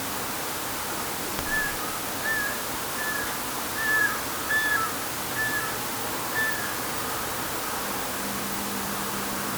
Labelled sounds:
Great Spotted Cuckoo (Clamator glandarius)
- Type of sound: nocturnal flight call
- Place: Cuenca Alta del Manzanares (near Soto del Real), Madrid, Comunidad de Madrid, Spain
- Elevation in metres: 950
- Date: 2002-04-11 04:30